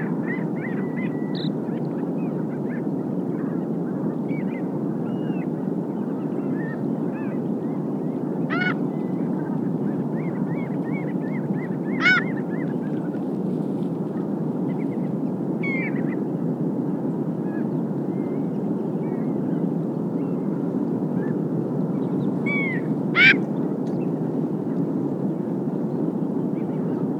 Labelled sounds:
Marbled Godwit (Limosa fedoa)
- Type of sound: call